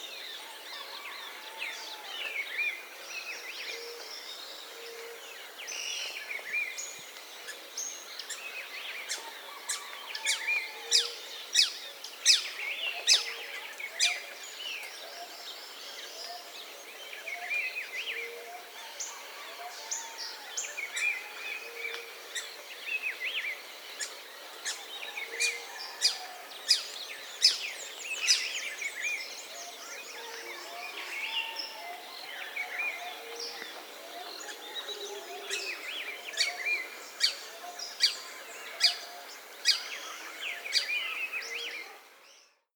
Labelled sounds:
Red-rumped Woodpecker (Veniliornis kirkii)
- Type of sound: song